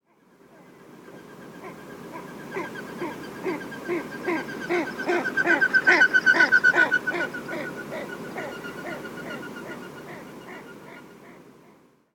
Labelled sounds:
Common Goldeneye (Bucephala clangula)
- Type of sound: call, flight call
- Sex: female, male
- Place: Nävekvarn, Nyköping Municipality, Södermanlands län, Sweden
- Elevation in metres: 40
- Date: 2021-04-04 03:40
- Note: Recorded with Zoom H5, Telinga Parabola with Telinga Stereo Microphone 2019